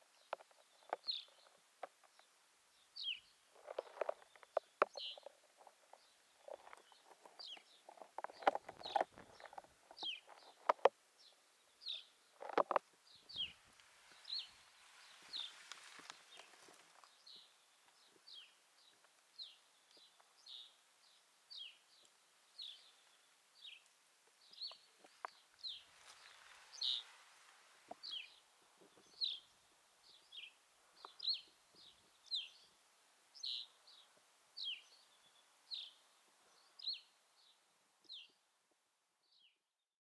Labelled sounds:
Long-billed Pipit (Anthus similis)
- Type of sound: song
- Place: Wadi near Masafi, Ras al Khaimah, United Arab Emirates
- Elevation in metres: 550
- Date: 2022-01-16 09:30
- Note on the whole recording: Song of bird perched on rock on slope above. Not seen until suddenly flying at end of recording. High pass filter at 1000Hz/12db applied to reduced some distracting background noise. One of two birds in area, other presumably mate